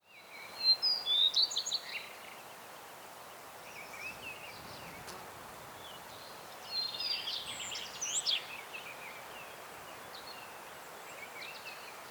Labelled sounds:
Common Redstart (Phoenicurus phoenicurus)
- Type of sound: song
- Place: Lavigerie, Cantal, Auvergne-Rhône-Alpes, France
- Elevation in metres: 1400
- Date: 2017-05-24 11:10
- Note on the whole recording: Same bird as XC392894. High-pass filtered (1500Hz, 6dB)